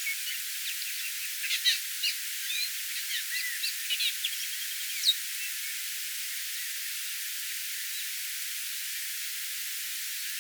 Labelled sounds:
Austral Blackbird (Curaeus curaeus)
- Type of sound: song